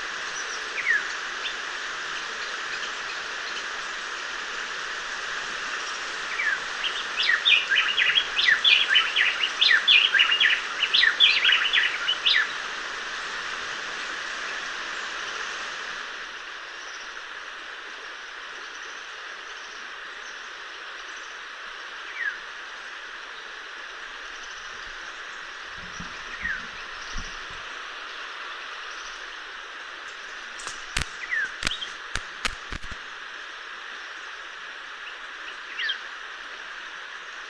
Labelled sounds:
Buff-breasted Wren (Cantorchilus leucotis)
- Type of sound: song